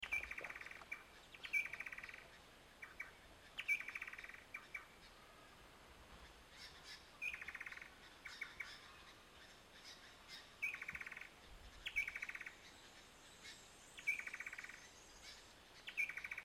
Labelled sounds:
Fuscous Honeyeater (Ptilotula fusca)
- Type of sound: call
- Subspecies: fusca
- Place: Chiltern Box-Ironbark National Park (near Chiltern), Victoria, Australia
- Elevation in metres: 240
- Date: 2014-05-28 07:00
- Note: A bird calling from high in a tree